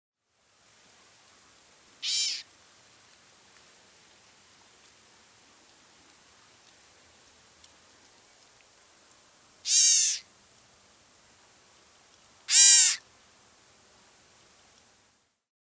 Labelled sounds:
Black-capped Gnatcatcher (Polioptila nigriceps)
- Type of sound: call
- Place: Patagonia Lake SP, Santa Cruz County, Arizona, United States
- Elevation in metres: 1200
- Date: 2016-12-27 12:25